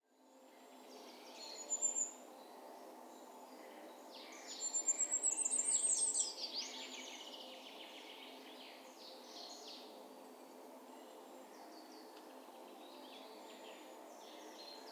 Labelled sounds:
Common Firecrest (Regulus ignicapilla)
- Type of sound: song
- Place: Rheindelta - Rheinholz, Gaißau, Vorarlberg, Austria
- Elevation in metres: 420
- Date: 2022-03-13 09:50